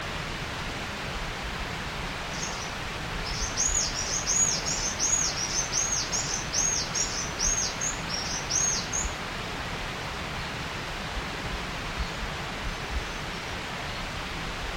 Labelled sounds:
Slaty-backed Chat-Tyrant (Ochthoeca cinnamomeiventris)
- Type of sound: song
- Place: Garagoa, RP El Secreto, Boyaca, Colombia
- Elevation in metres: 2000
- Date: 2003-04-17 14:30